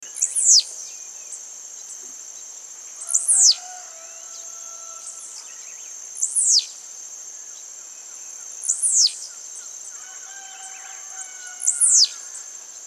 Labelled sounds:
Blue-black Grassquit (Volatinia jacarina)
- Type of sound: song
- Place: Comunidad El Remanso, Colombia
- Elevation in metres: 100
- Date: 2018-08-17 07:30